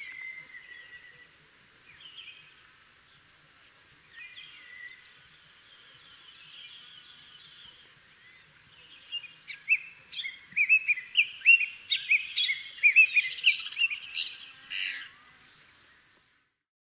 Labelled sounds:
Black-faced Tanager (Schistochlamys melanopis)
- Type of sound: song